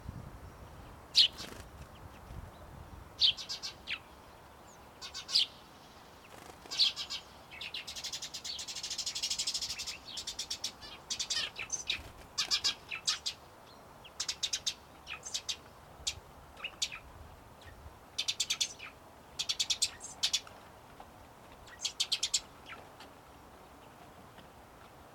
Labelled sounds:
Eurasian Tree Sparrow (Passer montanus)
- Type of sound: call
- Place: Gmina Jelcz-Laskowice (near Jelcz-Laskowice), Powiat oławski, Dolnośląskie, Poland
- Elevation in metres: 130
- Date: 2021-10-02 08:50